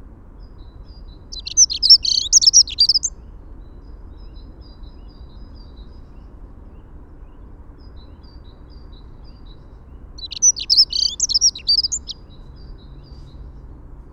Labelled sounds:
Dunnock (Prunella modularis)